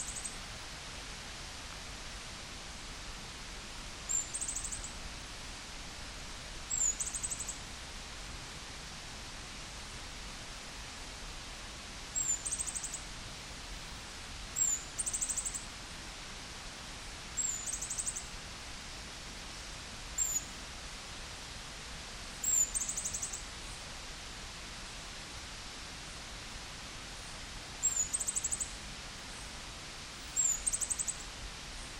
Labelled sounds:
Olive Finch (Arremon castaneiceps)
- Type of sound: song